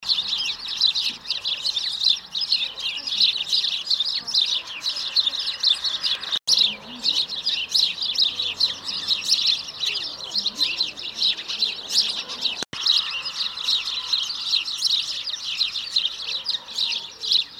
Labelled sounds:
House Sparrow (Passer domesticus)
- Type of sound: call
- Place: Mežica, Ravne na Koroškem, Slovenia
- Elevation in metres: 500
- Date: 2016-02-05 12:30